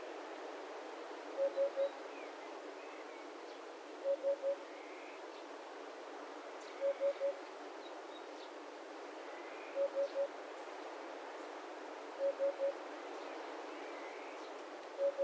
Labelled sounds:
Eurasian Hoopoe (Upupa epops)
- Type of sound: song